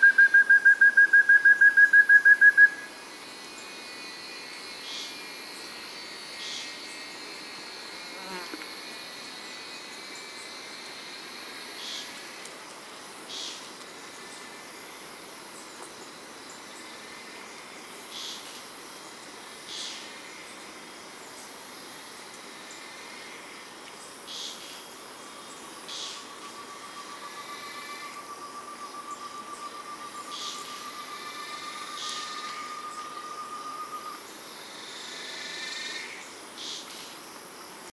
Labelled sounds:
Cryptic Antthrush (Chamaeza meruloides)
- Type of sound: song